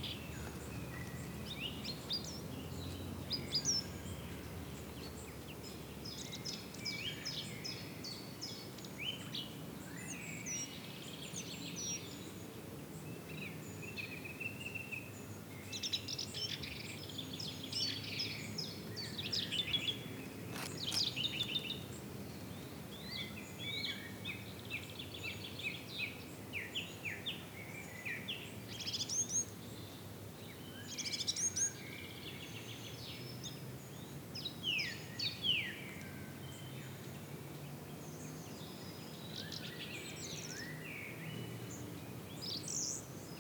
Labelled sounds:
Song Thrush (Turdus philomelos)
- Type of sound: song